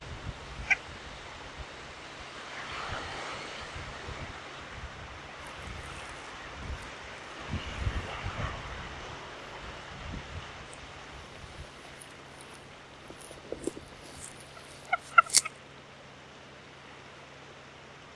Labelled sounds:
Red-faced Cormorant (Urile urile)
- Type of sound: call
- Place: St. Paul Island, Alaska, United States
- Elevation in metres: 20
- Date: 2012-06-05 21:38